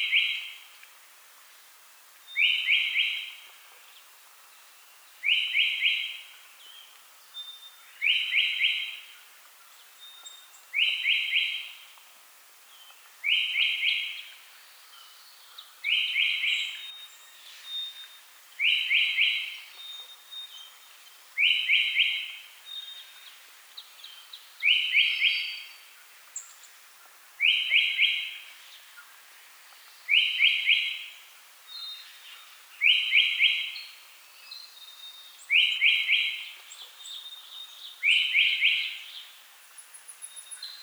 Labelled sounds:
Dusky Long-tailed Cuckoo (Cercococcyx mechowi)
- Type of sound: song